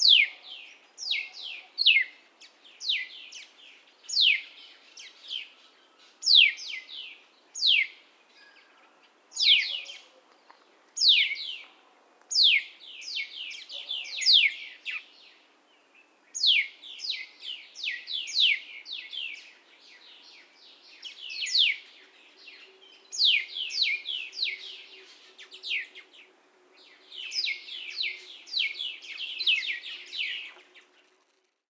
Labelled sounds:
White-browed Laughingthrush (Pterorhinus sannio)
- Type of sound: call